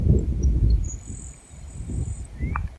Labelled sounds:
Grasshopper Sparrow (Ammodramus savannarum)
- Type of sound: song
- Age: adult
- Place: Owyhee County, Idaho, United States
- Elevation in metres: 1400
- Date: 2021-06-12 06:30
- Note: Windy and difficult to get a recording on this bird. Many obnoxious cows in this area